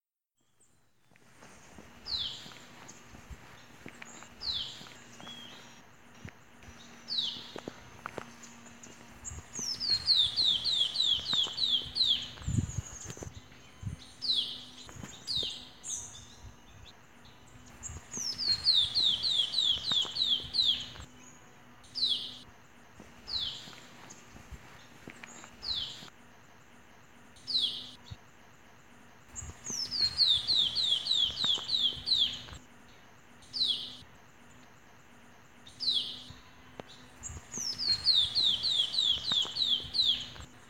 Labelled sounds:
White-throated Shrike-Tanager (Lanio leucothorax)
- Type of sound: call
- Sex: male
- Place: Arenal Observatory Lodge, Fortuna, Costa Rica
- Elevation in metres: 750
- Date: 2017-04-06 10:00
- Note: canto que le grabe y edite en audaciti